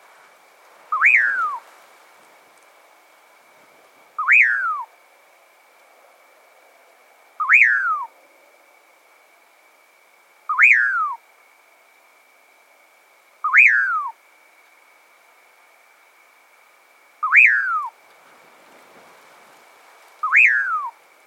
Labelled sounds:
Pauraque (Nyctidromus albicollis)
- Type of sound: call
- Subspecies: merrilli
- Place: Southwest of Poth, Wilson, Texas, United States
- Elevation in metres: 120
- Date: 2013-04-18 21:15
- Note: Bird was calling from the ground next to the road. Some high pass filtering applied below 500 Hz